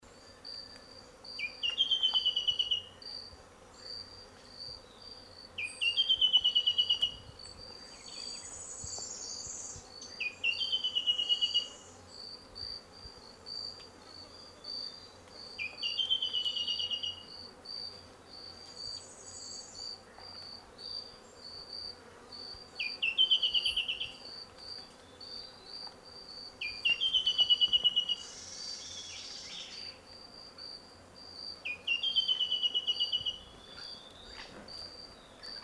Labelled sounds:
Trilling Gnatwren (Ramphocaenus melanurus)
- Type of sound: call, song
- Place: El Caucho Biological Station, Tumbes, Peru
- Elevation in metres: 360
- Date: 2009-06-08 09:00
- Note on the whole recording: Response to playback from a pair (same as in XC149278) about 8m up in canopy of semi-deciduous forest. Not seen at time of recording, but pair was collected afterwards (LSUMZ, CORBIDI)